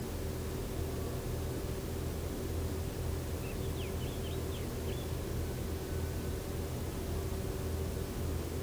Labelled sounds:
Eurasian Blackcap (Sylvia atricapilla)
- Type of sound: song
- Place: Ayrens, Cantal, Auvergne-Rhône-Alpes, France
- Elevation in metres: 600
- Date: 2020-04-09 01:31
- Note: Hello Any idea ?